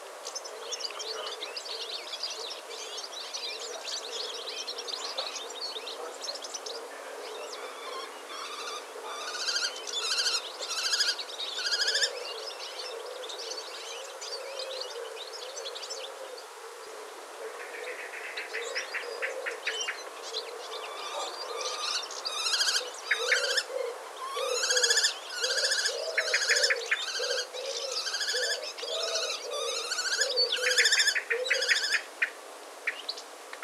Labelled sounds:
Common Kestrel (Falco tinnunculus)
- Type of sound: call